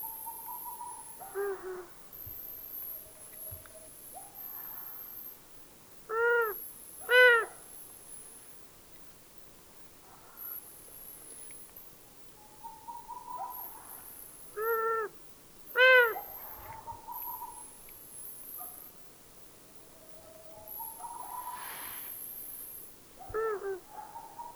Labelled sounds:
Flammulated Owl (Psiloscops flammeolus)
- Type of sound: song